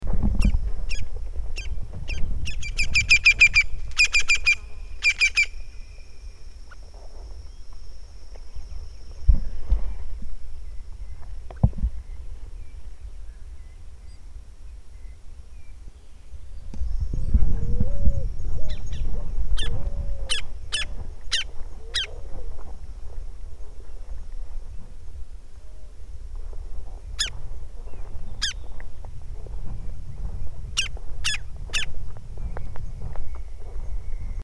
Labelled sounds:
Campo Flicker (Colaptes campestris)
- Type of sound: song
- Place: Forestal Belga (Cruce Caballero), San Pedro, Misiones, Argentina
- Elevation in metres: 420
- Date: 2019-10-14 09:00